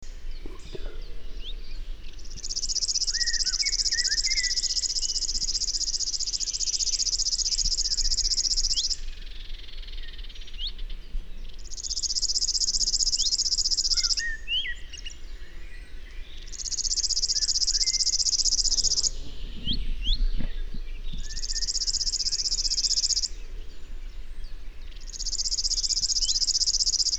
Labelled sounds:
River Warbler (Locustella fluviatilis)
- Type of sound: song
- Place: Gmina Białowieża, Hajnówka County, Podlaskie Voivodeship, Poland
- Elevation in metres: 160
- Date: 2007-05-30 09:30